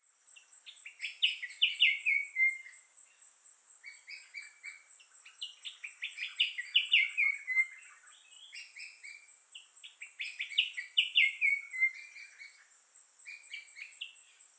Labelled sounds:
Puvel's Illadopsis (Illadopsis puveli)
- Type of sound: song
- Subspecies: puveli
- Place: Essil, Ziguinchor, Casamance, Senegal
- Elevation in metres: 10
- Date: 2019-07-04 08:30
- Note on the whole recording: Squirrel (Gambian Sun Squirrel?) persistently calling in background